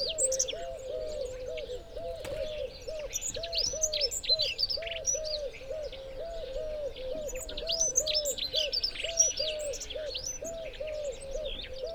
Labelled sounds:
Dunnock (Prunella modularis)